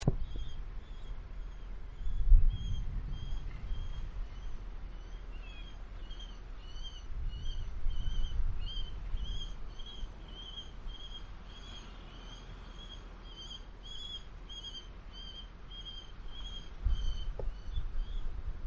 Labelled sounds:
Eleonora's Falcon (Falco eleonorae)
- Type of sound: call
- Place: Carloforte, Provincia di Carbonia-Iglesias, Sardegna, Italy
- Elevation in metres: 20
- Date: 2015-07-16 06:30